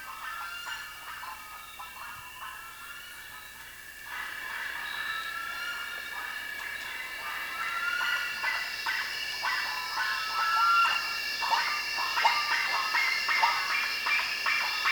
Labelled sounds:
Cauca Guan (Penelope perspicax)